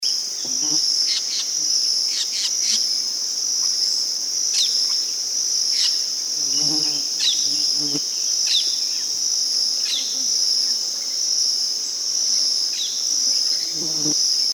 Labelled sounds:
Plain Parakeet (Brotogeris tirica)
- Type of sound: call
- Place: Ubatuba. Fazenda Cambucá, Brazil
- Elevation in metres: 20
- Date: 1998-01-11 08:14